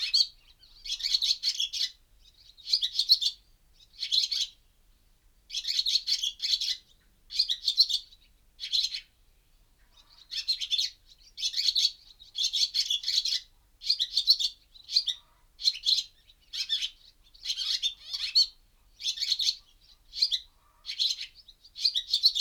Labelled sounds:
Barn Swallow (Hirundo rustica)
- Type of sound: song